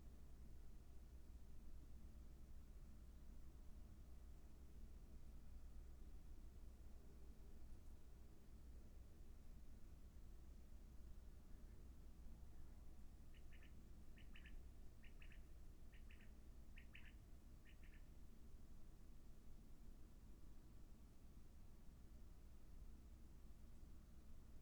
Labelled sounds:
Common Quail (Coturnix coturnix)
- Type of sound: nocturnal flight call